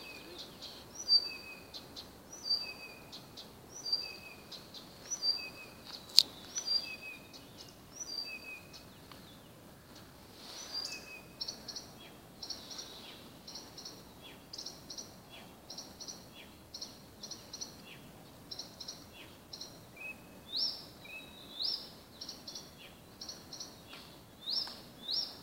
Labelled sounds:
Blyth's Reed Warbler (Acrocephalus dumetorum)
- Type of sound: song